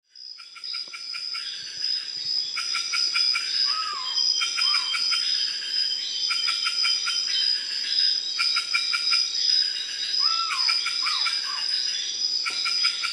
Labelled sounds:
Moluccan Owlet-nightjar (Aegotheles crinifrons)
- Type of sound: song
- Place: Lolobata National Park, Binagara Halmahera, Indonesia
- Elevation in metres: 190
- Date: 2015-01-05 21:00